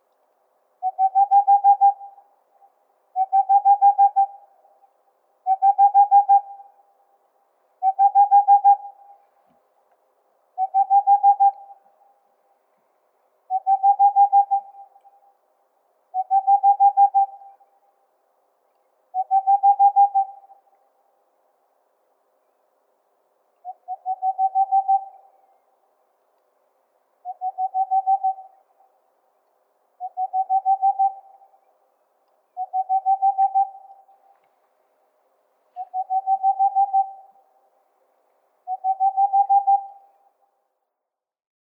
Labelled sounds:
Boreal Owl (Aegolius funereus)
- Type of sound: song